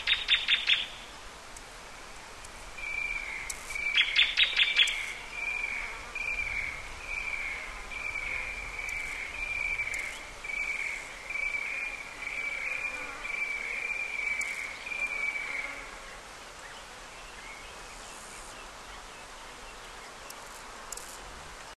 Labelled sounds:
Grey-backed Camaroptera (Camaroptera brevicaudata)
- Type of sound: song